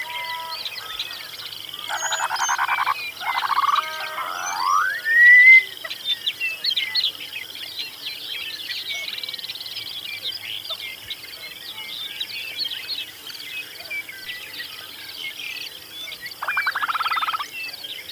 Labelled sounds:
Upland Sandpiper (Bartramia longicauda)
- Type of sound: call